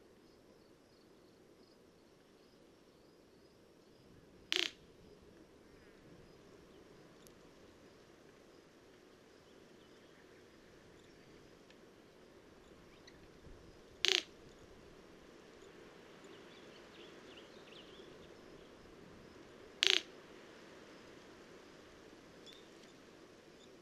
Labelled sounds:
Greater Roadrunner (Geococcyx californianus)
- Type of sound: bill rattle